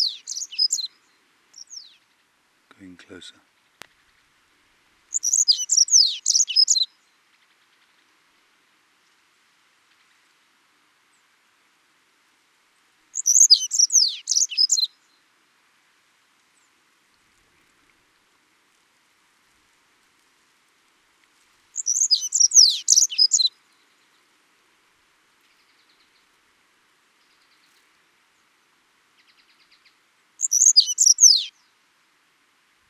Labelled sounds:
Hellmayr's Pipit (Anthus hellmayri)
- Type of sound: song